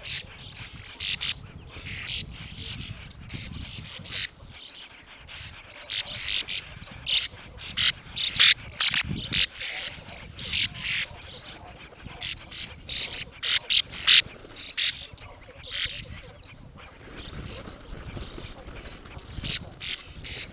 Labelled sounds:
Sand Martin (Riparia riparia)
- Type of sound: flight call